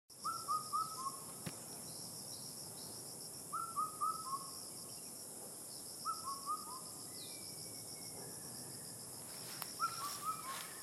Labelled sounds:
Indian Cuckoo (Cuculus micropterus)
- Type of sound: call
- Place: Hong Kong, Yuen Long District, New Territories, China
- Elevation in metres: 0
- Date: 2018-05-08 13:00